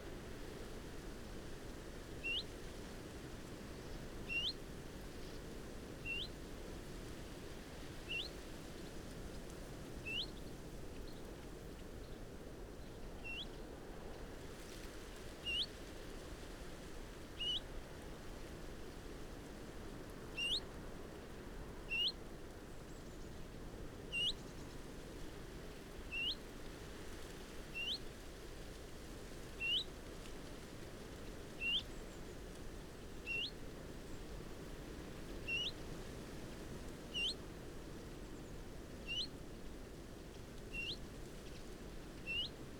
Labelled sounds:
Willow Warbler (Phylloscopus trochilus)
- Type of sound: call